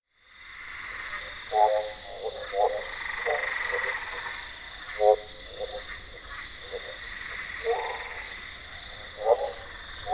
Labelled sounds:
Giant Barred-Frog (Mixophyes iteratus)
- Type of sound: advertisement call
- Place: Dingo Forest, MidCoast Council, New South Wales, Australia
- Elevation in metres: 650
- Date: 2015-12-08 20:00